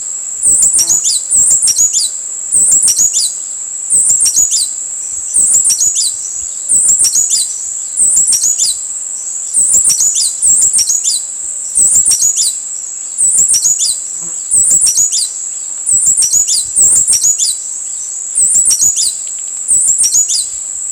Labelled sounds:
Little Hermit (Phaethornis longuemareus)
- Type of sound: song
- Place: Caño Colorado, Monagas, Venezuela
- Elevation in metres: 0
- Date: 1994-03-05
- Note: ID certainty 90%. (Archiv. tape 8 side A track 26 seq. A)